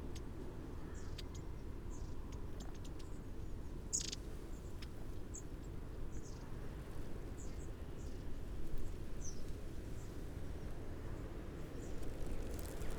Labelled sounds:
Long-tailed Tit (Aegithalos caudatus)